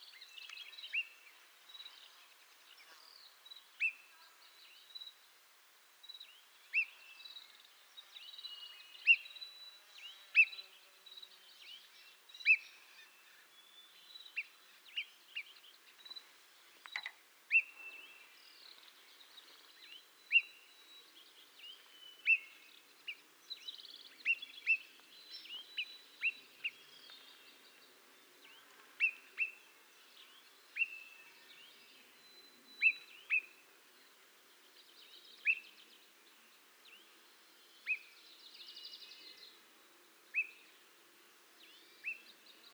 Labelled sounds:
Greater Pewee (Contopus pertinax)
- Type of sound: call